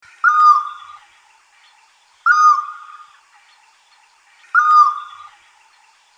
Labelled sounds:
Red-vented Barbet (Psilopogon lagrandieri)
- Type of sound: song
- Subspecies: rothschildi
- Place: Cát Tiên National Park, Vietnam
- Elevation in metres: 140
- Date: 2010-03-03